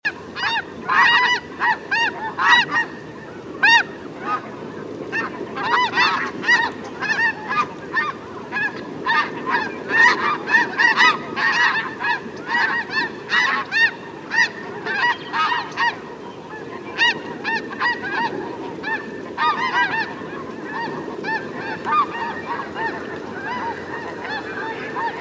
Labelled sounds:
Snow Goose (Anser caerulescens)
- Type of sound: flight call
- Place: Gray Lodge Wildlife Area, Butte County, California, United States
- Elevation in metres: 20
- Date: 2015-02-15 11:28
- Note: small group flying overhead